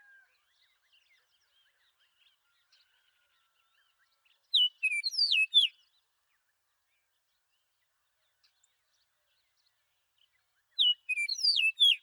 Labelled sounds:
Eastern Meadowlark (Sturnella magna)
- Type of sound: song